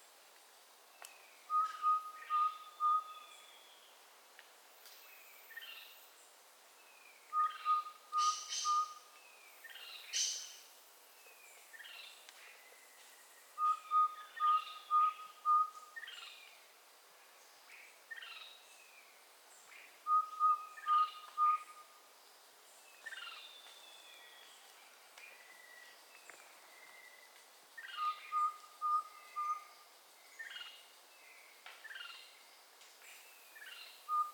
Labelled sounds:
Subtropical Pygmy Owl (Glaucidium parkeri)
- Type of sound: song